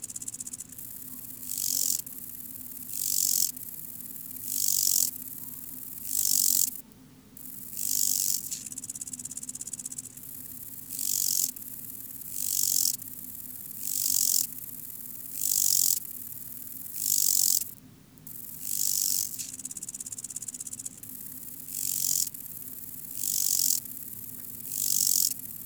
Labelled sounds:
Lesser Marsh Grasshopper (Chorthippus albomarginatus)
- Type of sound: courtship song